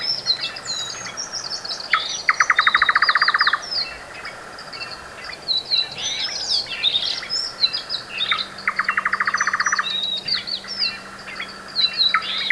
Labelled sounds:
Madagascar Nightjar (Caprimulgus madagascariensis)
- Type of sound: song